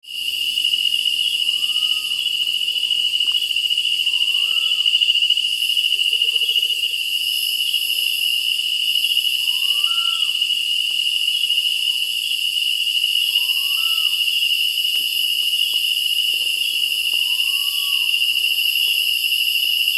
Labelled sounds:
Akun Eagle-Owl (Bubo leucostictus)
- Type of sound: song
- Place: Nsuta Forest, Ghana
- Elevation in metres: 60
- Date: 2017-11-06 18:51
- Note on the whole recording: Western Tree Hyrax in background